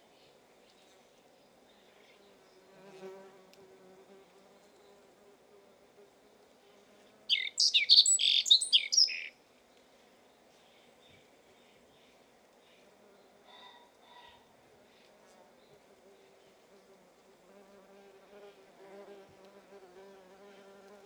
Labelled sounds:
Black-faced Bunting (Emberiza spodocephala)
- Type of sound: song